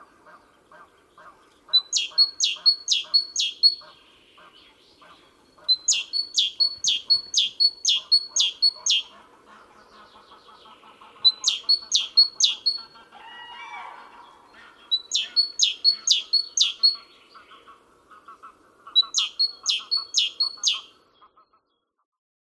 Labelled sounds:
Great Tit (Parus major)
- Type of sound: song